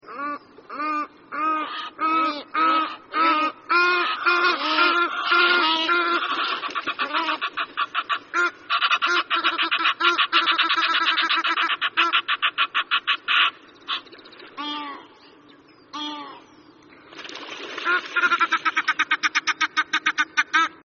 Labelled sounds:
Egyptian Goose (Alopochen aegyptiaca)
- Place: Avis Dam, Namibia
- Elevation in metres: 1700
- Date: 2007-01-15